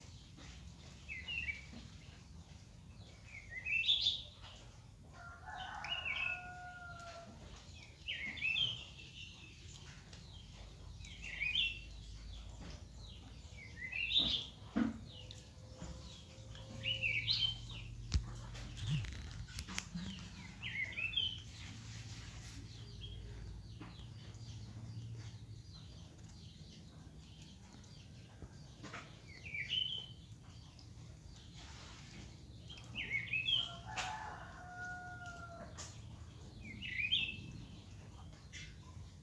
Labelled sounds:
Cape Robin-Chat (Cossypha caffra)
- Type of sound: song
- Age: adult
- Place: Kimandolu Arusha, Arusha region, Tanzania
- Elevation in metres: 1400
- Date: 2020-11-05
- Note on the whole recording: recorded by eric simon